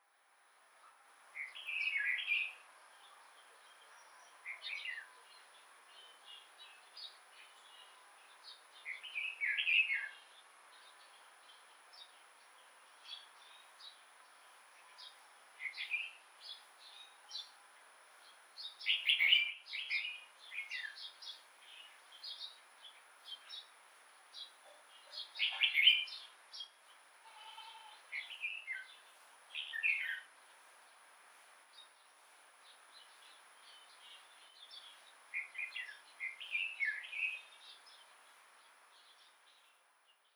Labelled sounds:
Red-whiskered Bulbul (Pycnonotus jocosus)
- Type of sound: call
- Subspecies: pattani
- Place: Ban Phonpapao, Vientiane, Vientiane Prefecture, Laos
- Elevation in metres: 170
- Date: 2020-05-11 07:00